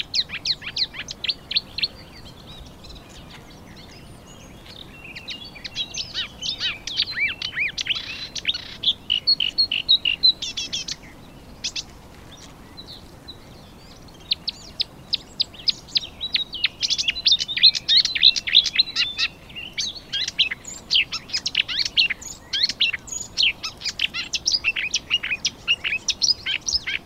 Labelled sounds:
Marsh Warbler (Acrocephalus palustris)
- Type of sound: song